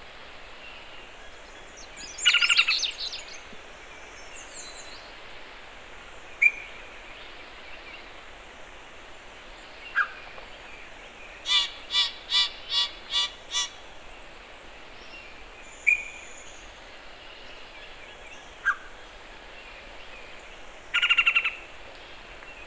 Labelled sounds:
Yellow-breasted Chat (Icteria virens)
- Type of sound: song